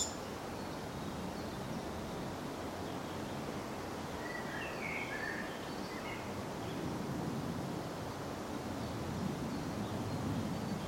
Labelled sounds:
Eurasian Blackcap (Sylvia atricapilla)